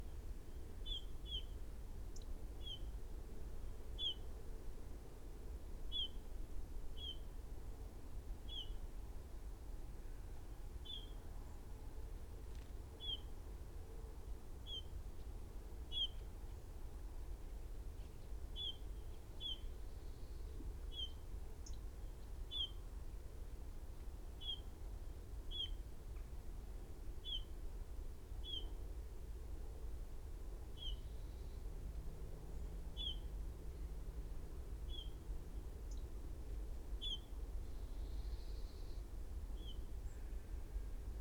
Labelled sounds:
Eurasian Bullfinch (Pyrrhula pyrrhula)
- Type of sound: call
- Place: Ryedale District (near West Lutton), North Yorkshire, England, United Kingdom
- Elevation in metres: 100
- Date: 2015-12-29 09:24